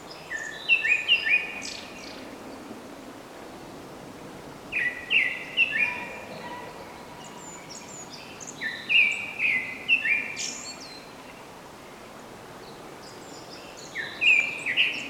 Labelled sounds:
Grey-backed Thrush (Turdus hortulorum)
- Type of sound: song